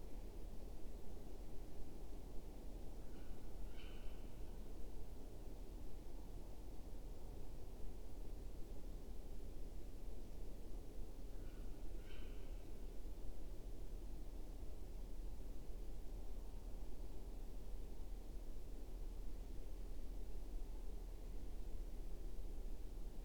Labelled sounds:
Great Grey Owl (Strix nebulosa)
- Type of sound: song